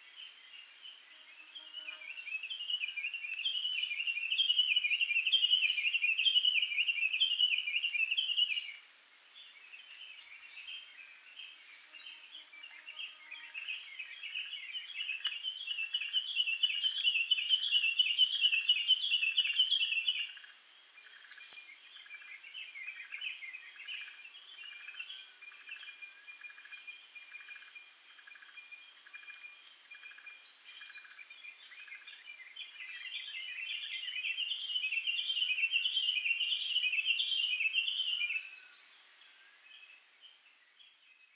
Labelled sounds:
Grey Longbill (Macrosphenus concolor)
- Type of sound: song